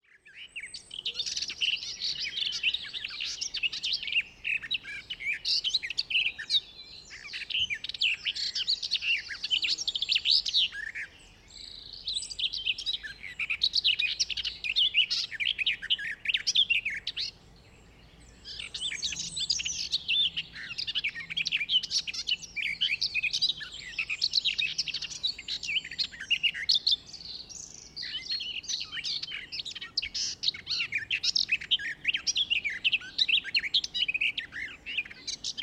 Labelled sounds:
Garden Warbler (Sylvia borin)
- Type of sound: song
- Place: Portlick, Co. Westmeath, Ireland
- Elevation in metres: 40
- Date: 2022-05-28 13:48
- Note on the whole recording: Crystallised song from a presumed male on territory. High pass filter applied below 300Hz